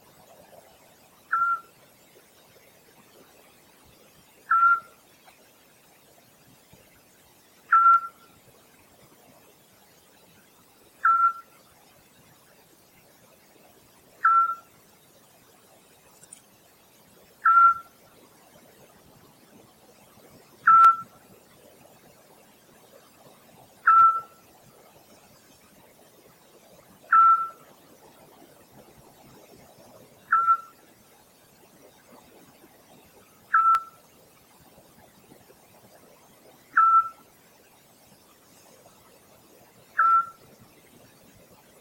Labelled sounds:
Eurasian Scops Owl (Otus scops)
- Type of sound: song
- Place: Vendres, France
- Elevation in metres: 0
- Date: 2010-04-17 22:00